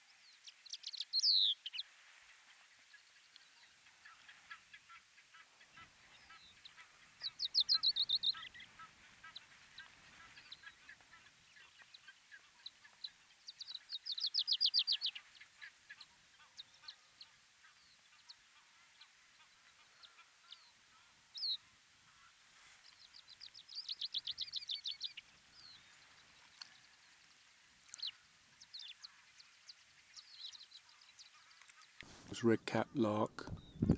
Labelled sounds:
Red-capped Lark (Calandrella cinerea)